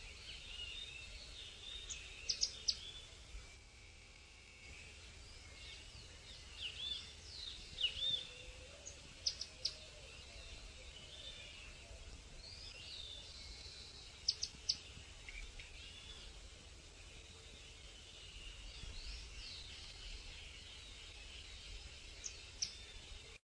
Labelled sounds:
White-crested Tyrannulet (Serpophaga subcristata)
- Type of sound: call